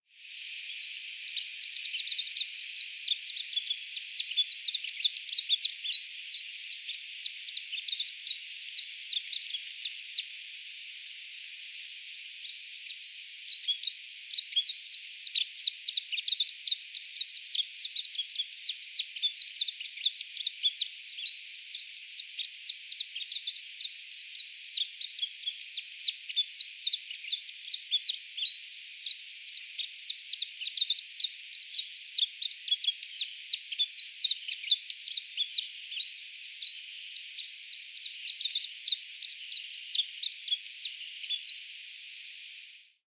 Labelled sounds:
Moustached Flowerpiercer (Diglossa mystacalis)
- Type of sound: song
- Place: Bosque Unchog, Huánuco, Peru
- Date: 2008-07-28 09:00
- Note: ID certainty 100%. (Archiv. tape 533 side A track 1 seq. A)